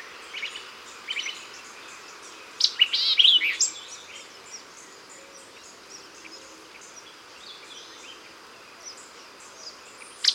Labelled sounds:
Yellow-billed Cuckoo (Coccyzus americanus)